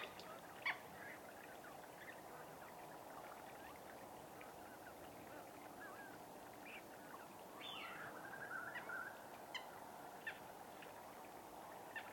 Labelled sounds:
Black-tailed Godwit (Limosa limosa)
- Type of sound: call